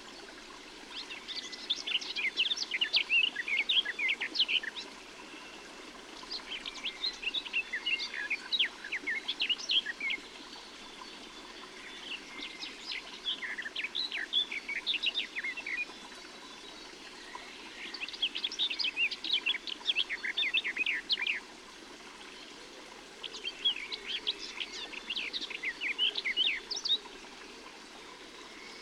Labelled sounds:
Garden Warbler (Sylvia borin)
- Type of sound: song